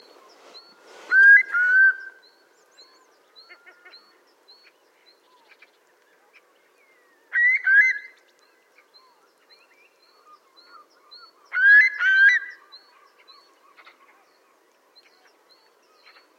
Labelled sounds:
Eurasian Curlew (Numenius arquata)
- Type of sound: call
- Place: Brensholmen ferry quay, Tromsø, Troms, Norway
- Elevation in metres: 0
- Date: 2016-04-10 07:30
- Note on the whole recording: Bird calling on shoreline, H5 and telinga pro-X 3.5mm PIP mic